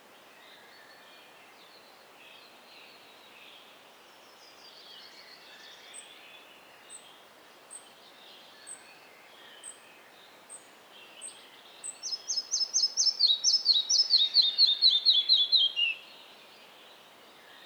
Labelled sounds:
Red-breasted Flycatcher (Ficedula parva)
- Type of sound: song